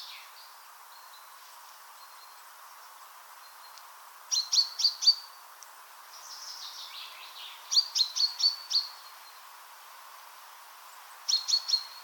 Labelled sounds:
Common Chaffinch (Fringilla coelebs)